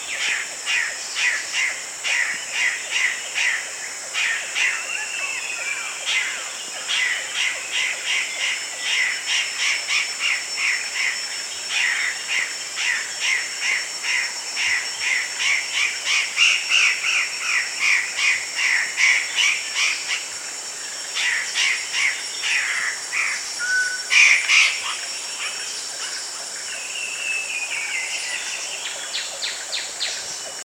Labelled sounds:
Bornean Bristlehead (Pityriasis gymnocephala)
- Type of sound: call